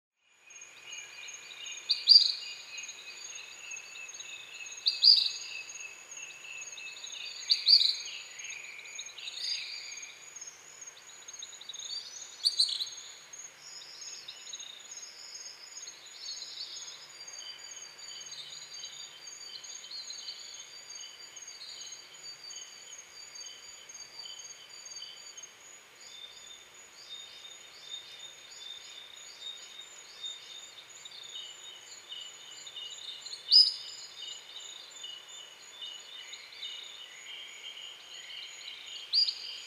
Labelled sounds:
Grey Kingbird (Tyrannus dominicensis)
- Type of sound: call
- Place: Tavernier Towne II Shopping Center, Monroe County, Florida, United States
- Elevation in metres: 0
- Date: 2014-05-25 05:22
- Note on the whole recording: predawn calls in grocery store parking lot